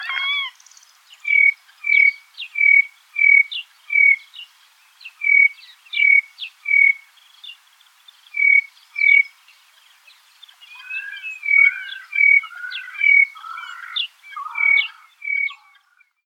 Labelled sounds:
Barred Wren-Warbler (Calamonastes fasciolatus)
- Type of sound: call
- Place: City of Matlosana, Southern DC, North West, South Africa
- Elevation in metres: 1500
- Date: 2020-01-16 07:00